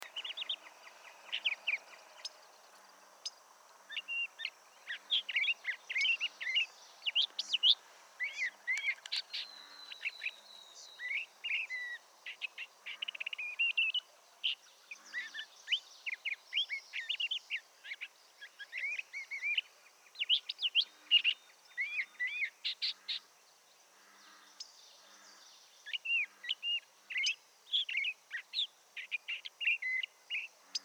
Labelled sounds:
Crissal Thrasher (Toxostoma crissale)
- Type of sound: imitation, song
- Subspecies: crissale
- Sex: male
- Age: adult
- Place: San Bernardino National Wildlife Refuge, Cochise County, Arizona, United States
- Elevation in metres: 1100
- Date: 2022-07-28 06:48
- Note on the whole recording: singing from an exposed perch 2 m up on top of a brush pile; I moved four times during the recording to cut the distance from about 50 m to 25 m; the bird was preening energetically virtually the entire time of this recording, but going silent only briefly a few times; song was fairly low volume; the brush pile is in an open area with other brush piles; the bird may have been wet from overnight rain, contributing to the preening; no other Crissal Thrasher in evidence during the recording; seemingly some mimetic type material, but not obvious what was from whom (perhaps Zonotrichia leucophrys, Callipepla squamata, Tyrannyus verticalis, Melanerpes uropygialis, Tyrannus vociferans??)